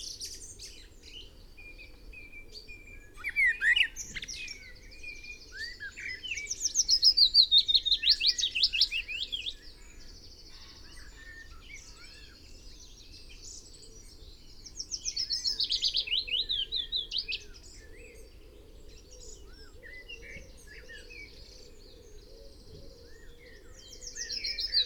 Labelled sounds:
Willow Warbler (Phylloscopus trochilus)
- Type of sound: song